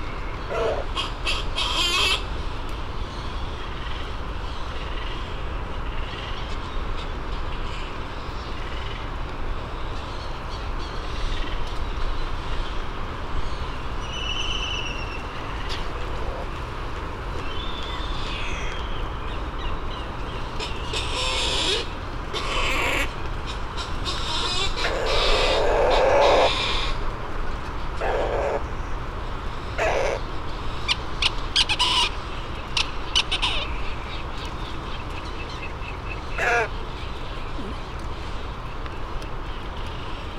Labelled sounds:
Bonin Petrel (Pterodroma hypoleuca)